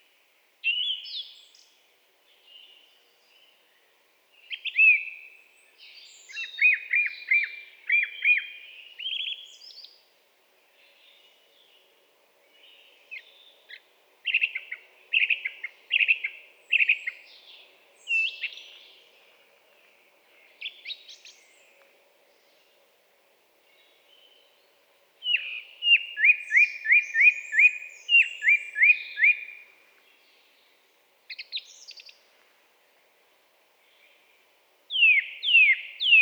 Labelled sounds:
Song Thrush (Turdus philomelos)
- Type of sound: song